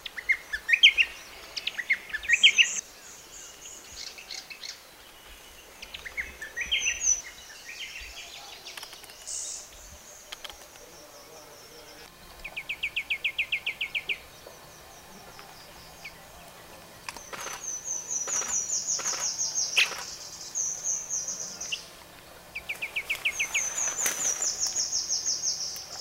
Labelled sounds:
Archbold's Newtonia (Newtonia archboldi)
- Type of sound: song